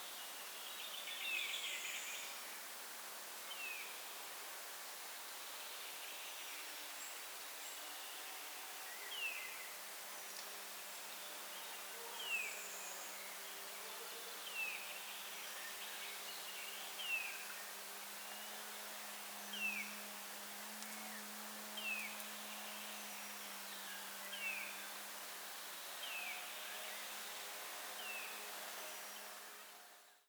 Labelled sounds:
Azores Bullfinch (Pyrrhula murina)
- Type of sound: call